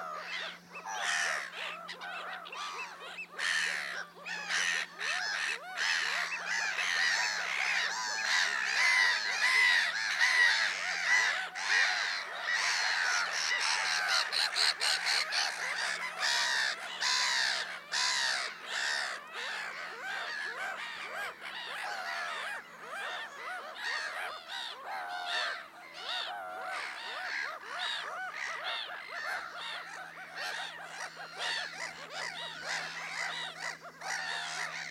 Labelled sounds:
Black-headed Gull (Chroicocephalus ridibundus)
- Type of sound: call